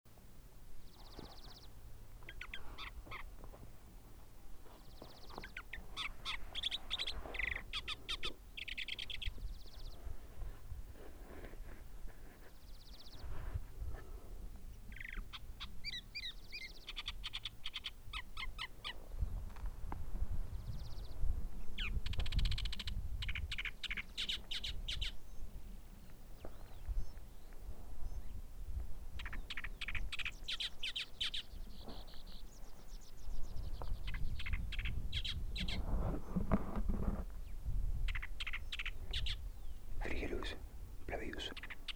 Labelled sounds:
Brown-backed Mockingbird (Mimus dorsalis)
- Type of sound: song
- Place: Rio Seco, Yavi, Jujuy, Argentina
- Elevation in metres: 3500
- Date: 2012-02-14 13:00